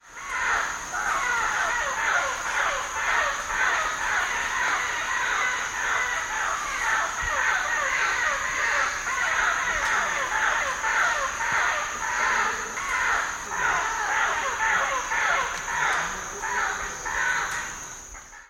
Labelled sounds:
Red-throated Caracara (Ibycter americanus)
- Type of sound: call
- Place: Rio Grande forest reserve, Bolívar, Venezuela
- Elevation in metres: 160
- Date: 2015-02-05 00:00